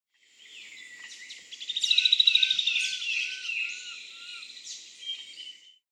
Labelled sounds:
Guianan Woodcreeper (Lepidocolaptes albolineatus)
- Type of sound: song
- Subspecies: albolineatus
- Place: Mozeskreek area, W Suriname, Suriname
- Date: 2014-03-14 10:30